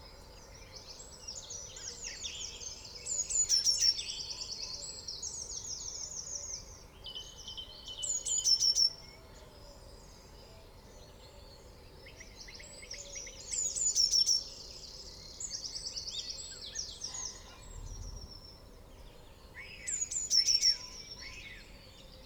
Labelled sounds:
Eurasian Blue Tit (Cyanistes caeruleus)
- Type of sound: song